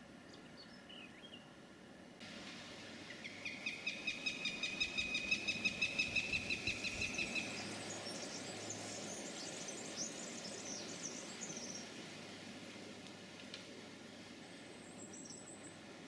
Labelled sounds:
Northern Goshawk (Accipiter gentilis)
- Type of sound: call